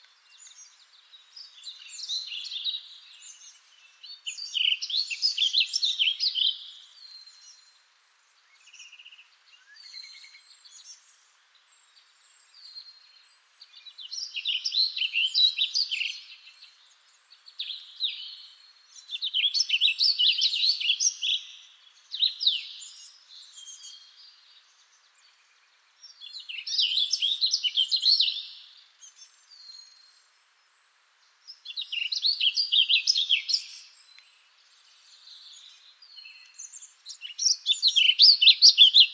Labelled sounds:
Warbling Vireo (Vireo gilvus)